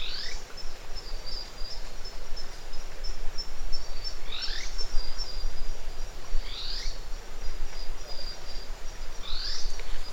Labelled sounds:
Happy Wren (Pheugopedius felix)
- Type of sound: call